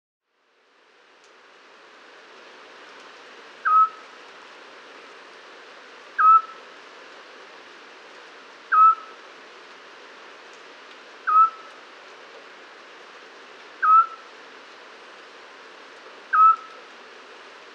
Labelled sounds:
Eurasian Scops Owl (Otus scops)
- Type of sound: song
- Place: Val-Maravel, Drome, Rhone-Alpes, France
- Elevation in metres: 850
- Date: 2013-04-26 04:30